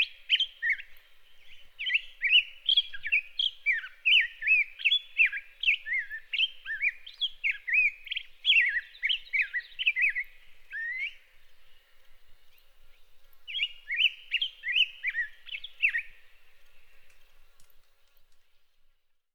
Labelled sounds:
Black-headed Grosbeak (Pheucticus melanocephalus)
- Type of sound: song